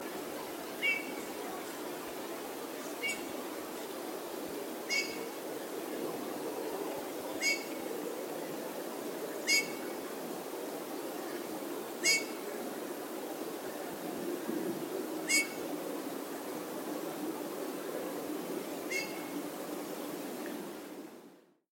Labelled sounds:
Eurasian Bullfinch (Pyrrhula pyrrhula)
- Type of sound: call
- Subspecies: pyrrhula
- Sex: female
- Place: Chablais de Cudrefin, VD, Switzerland
- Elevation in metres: 420
- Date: 2019-11-19 12:30
- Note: presumably this ssp